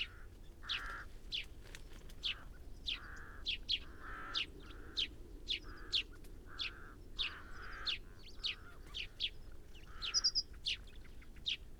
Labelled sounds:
Eurasian Tree Sparrow (Passer montanus)
- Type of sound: call